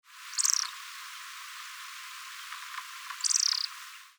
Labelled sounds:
Mountain Velvetbreast (Lafresnaya lafresnayi)
- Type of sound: call
- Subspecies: saul
- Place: Imbabura: 10 km NW Cuellaje, Cord. de Toisan, Ecuador
- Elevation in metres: 3050
- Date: 1991-09-14 8:30